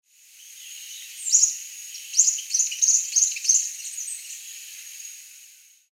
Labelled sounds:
Sao Paulo Tyrannulet (Phylloscartes paulista)
- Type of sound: song
- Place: Ocampos, San Rafael, Itapua, Paraguay
- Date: 2001-10-19